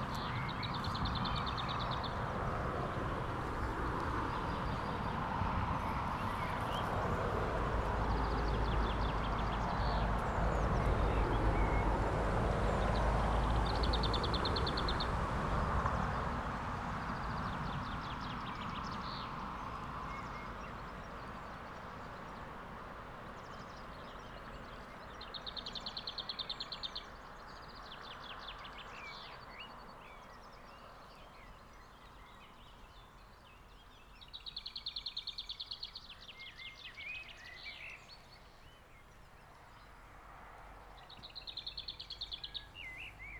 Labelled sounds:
Lesser Whitethroat (Curruca curruca)
- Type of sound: song